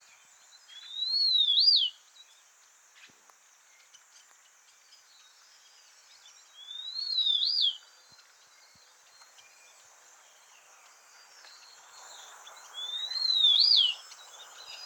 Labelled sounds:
Sunda Bush Warbler (Horornis vulcanius)
- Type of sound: song
- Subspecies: oreophilus
- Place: Gunung Alab Resort, Crocker Range NP, Sabah, Borneo, Malaysia
- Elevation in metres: 1800
- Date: 2009-07-07 07:30